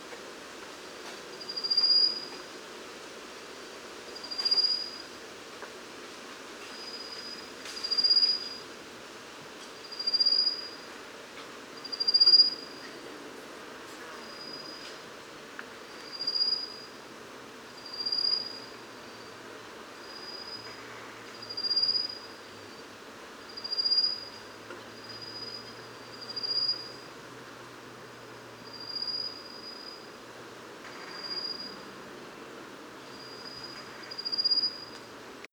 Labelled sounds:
Rufous-faced Warbler (Abroscopus albogularis)
- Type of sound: song